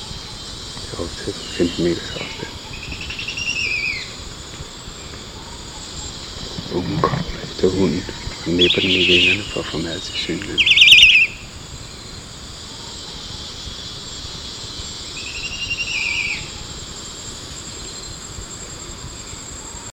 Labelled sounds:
Spotted Woodcreeper (Xiphorhynchus erythropygius)
- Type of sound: call